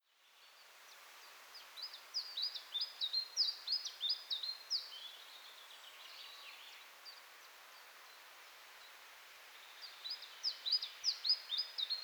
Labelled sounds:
Common Chiffchaff (Phylloscopus collybita)
- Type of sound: song
- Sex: male
- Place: Hel, Puck County, Pomeranian Voivodeship, Poland
- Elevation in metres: 0
- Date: 2021-06-18 06:02
- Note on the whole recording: mixed singer 1000 Hz, 12dB